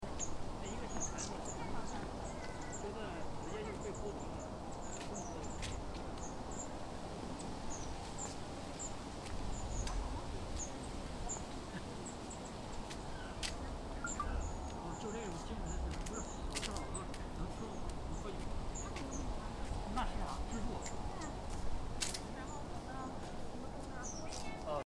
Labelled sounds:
Silver-throated Bushtit (Aegithalos glaucogularis)
- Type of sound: call
- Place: Beijing, Beijing, China
- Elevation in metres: 100
- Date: 2021-10-17 13:30